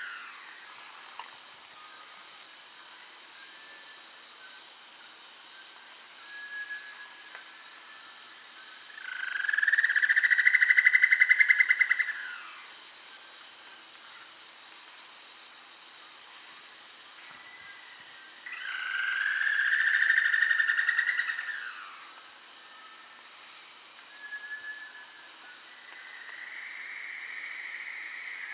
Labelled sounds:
Cinnamon-throated Woodcreeper (Dendrexetastes rufigula)
- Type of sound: song